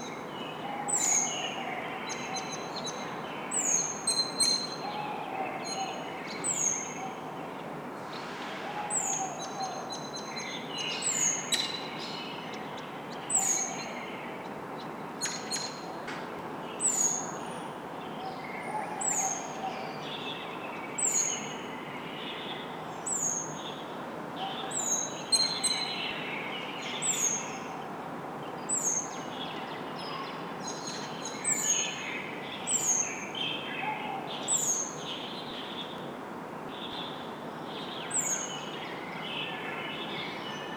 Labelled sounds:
Chinese Blackbird (Turdus mandarinus)